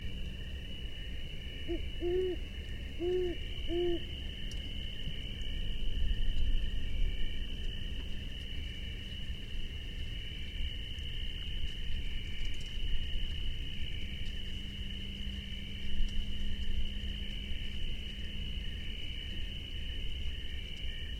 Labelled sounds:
Great Horned Owl (Bubo virginianus)
- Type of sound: song
- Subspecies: pallescens
- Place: Mex, Jalisco, Volcano de Colima, Mexico
- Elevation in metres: 3700
- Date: 2017-01-07 21:00